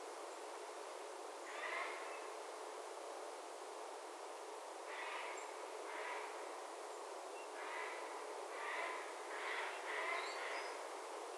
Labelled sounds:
Eurasian Jay (Garrulus glandarius)
- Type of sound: alarm call